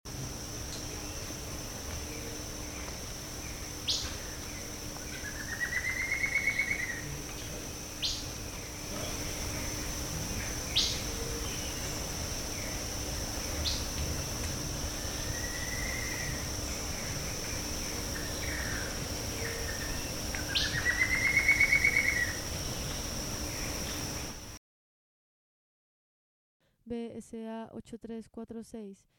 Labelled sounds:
Rusty-breasted Antpitta (Grallaricula ferrugineipectus)
- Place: Vereda Los Bohíos, Hacienda Tintiná, Cuenca río Tapias, Guadual y borde de cañada, Colombia
- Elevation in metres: 830
- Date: 2002-03-02